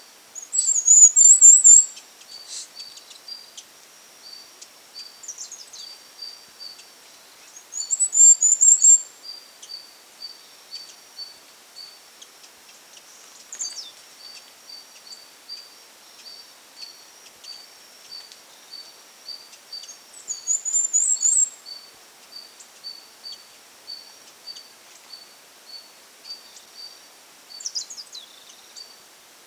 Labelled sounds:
Sunda Warbler (Phylloscopus grammiceps)
- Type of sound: call, song
- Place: Cipanas, Cianjur Regency, West Java, Indonesia
- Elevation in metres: 1400
- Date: 1997-11-17 07:00
- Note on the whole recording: Two birds in small trees, in open area with bananas, surrounded by tall primary forest, at 1400m